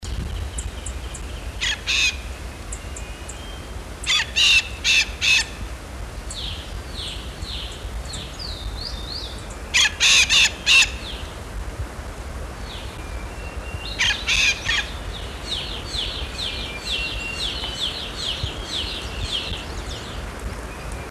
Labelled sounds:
Golden-plumed Parakeet (Leptosittaca branickii)
- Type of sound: flight call
- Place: Zamora-Chinchipe: Reserva Tapichalaca, Ecuador
- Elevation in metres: 2450
- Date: 2003-02-10 6:50